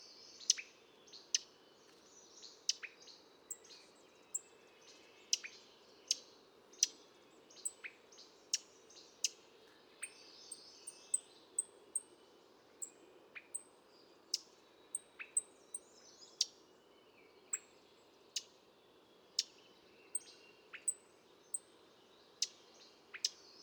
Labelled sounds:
Lincoln's Sparrow (Melospiza lincolnii)
- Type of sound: call
- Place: Domano Park, Canada
- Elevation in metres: 600
- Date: 2022-07-07 07:30